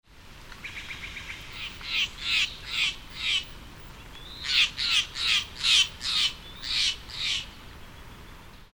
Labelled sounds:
Steller's Jay (Cyanocitta stelleri)
- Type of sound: call
- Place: Govey Rd, Mason Co., WA, United States
- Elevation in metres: 147
- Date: 2009-06-25 13:51